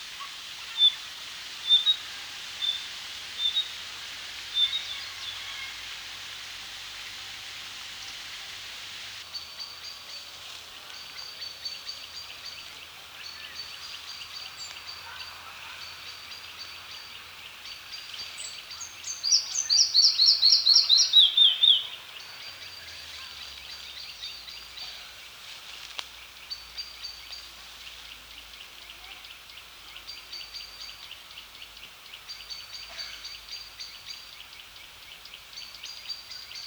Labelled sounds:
Red-breasted Flycatcher (Ficedula parva)